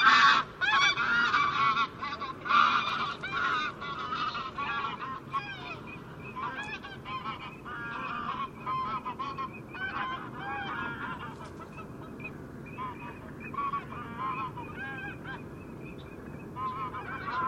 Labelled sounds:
Greylag Goose (Anser anser)